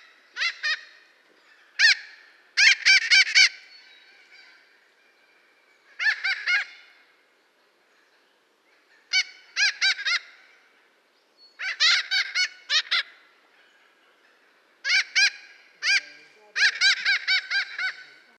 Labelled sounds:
Thick-billed Parrot (Rhynchopsitta pachyrhyncha)
- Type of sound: call